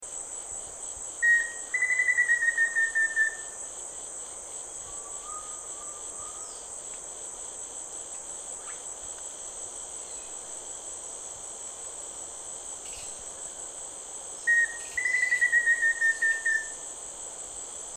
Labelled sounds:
Black-faced Antthrush (Formicarius analis)
- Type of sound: song
- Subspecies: analis
- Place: Amazonia Lodge, Peru
- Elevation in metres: 500
- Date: 2009-08-26